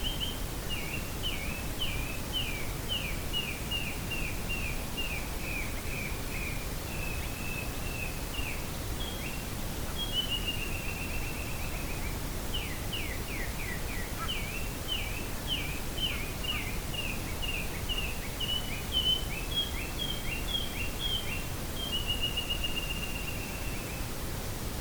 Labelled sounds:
Bearded Scrub Robin (Cercotrichas quadrivirgata)
- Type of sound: song